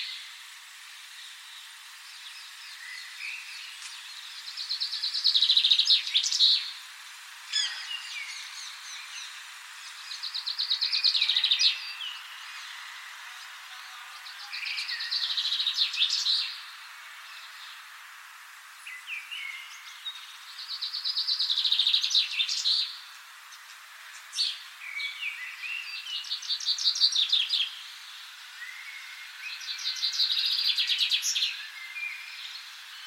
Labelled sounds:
Common Chaffinch (Fringilla coelebs)